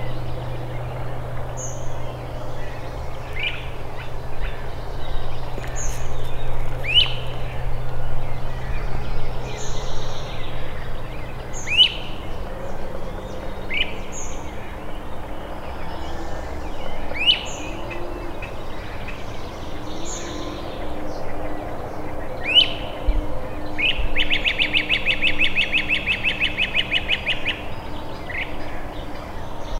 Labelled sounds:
Great Crested Flycatcher (Myiarchus crinitus)
- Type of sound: call